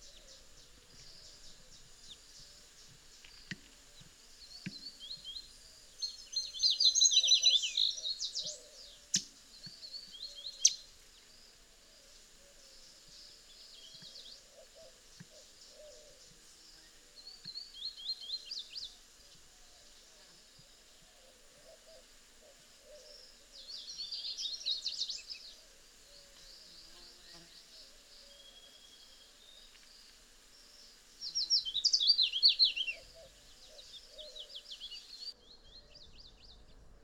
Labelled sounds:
Song Sparrow (Melospiza melodia)
- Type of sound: song